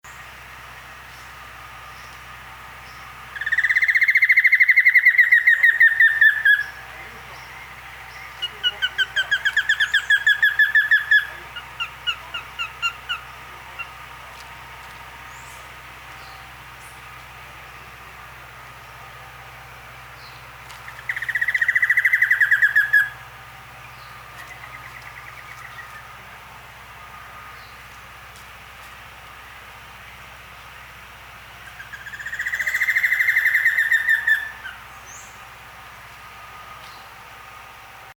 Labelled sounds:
Buff-throated Woodcreeper (Xiphorhynchus guttatus)
- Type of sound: song
- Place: Pantanal Jaguar Camp, Porto Jofre, Mato Grosso, Brazil
- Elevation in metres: 110
- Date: 2017-08-20 07:00
- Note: About 10ft away foraging with its nearby partner in the tree-filled grounds of a lodge near gallery forest. Same individual as XC384285